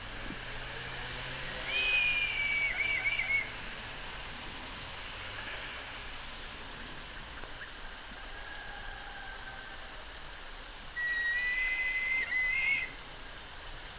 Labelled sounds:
Black Kite (Milvus migrans)
- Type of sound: call
- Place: Ordizan, Hautes-Pyrénées, Languedoc-Roussillon Midi-Pyrénées, France
- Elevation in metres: 500
- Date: 2016-08-20 17:00
- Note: Recorded with Tascam DR05 and amplified parabole Wildtronics, mono model - Normalized with Audacity - 65 - ORDIZAN, Martimèse - 20/08/2016 16h57 PM